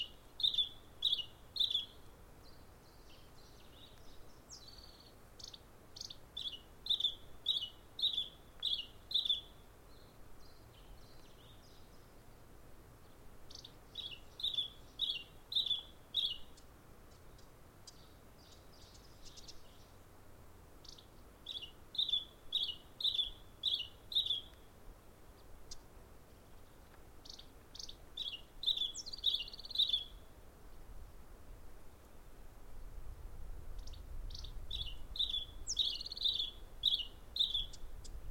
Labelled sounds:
Long-billed Crombec (Sylvietta rufescens)
- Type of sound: song
- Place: Augrabies Falls National Park, Northern Cape, South Africa
- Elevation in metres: 550
- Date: 2014-08-22 07:00